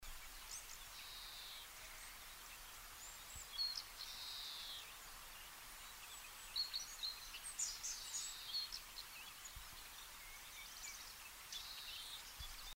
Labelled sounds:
European Greenfinch (Chloris chloris)
- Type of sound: song
- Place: Ervedal, Avis, Portalegre, Portugal
- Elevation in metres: 200
- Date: 2015-10-09
- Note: Start at 1s